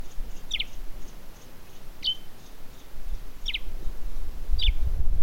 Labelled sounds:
Desert Sparrow (Passer simplex)
- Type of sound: call
- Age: adult
- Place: Hassilabied, Errachidia Province, Drâa-Tafilalet, Morocco
- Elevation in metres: 750
- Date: 2022-04-15 18:00